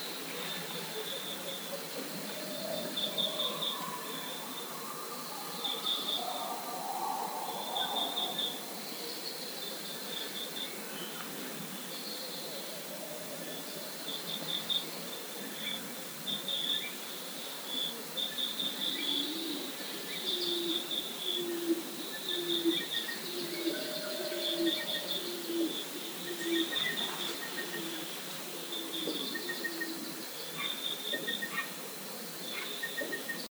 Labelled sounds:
Afep Pigeon (Columba unicincta)
- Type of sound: song